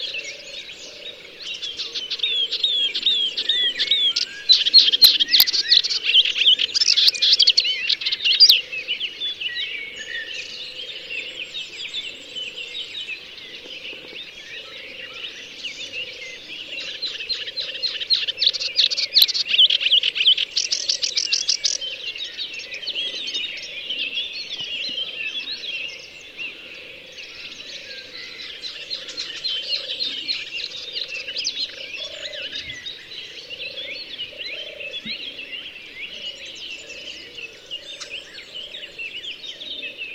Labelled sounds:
Melodious Warbler (Hippolais polyglotta)
- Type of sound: song